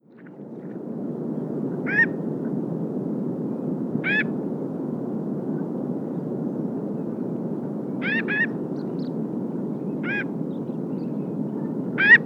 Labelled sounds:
Marbled Godwit (Limosa fedoa)
- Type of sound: call
- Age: adult
- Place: Morro Bay, San Luis Obispo County, California, United States
- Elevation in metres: 0
- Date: 2021-12-26 9:09
- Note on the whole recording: Again, most of these I believe to be Marbled Godwits. The mystery sounds are at 0:16.0 and 0:25.0 . These 'screechs" do not sound as nasal as the Marbled Godwits call. Any suggestions? They seem to be coming from the Godwits, but I could not find a good match. Habitat: mud flats of bay. (Sennheiser ME62 omni mic, 24 inch Roché parabola, Marantz PMD 661)